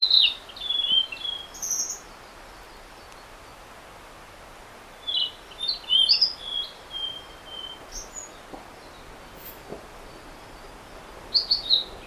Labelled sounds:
Blue-and-white Flycatcher (Cyanoptila cyanomelana)
- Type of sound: song
- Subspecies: cyanomelana
- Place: Karuizawa forest, Nagano Prefecture, Japan
- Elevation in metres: 950
- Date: 2013-06-02 12:00